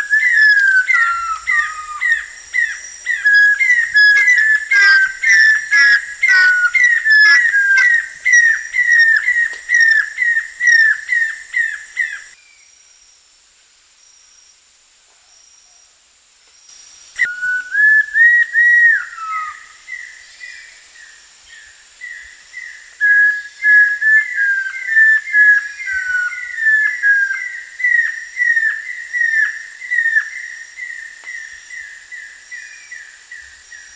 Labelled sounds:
Black-throated Wren-Babbler (Turdinus atrigularis)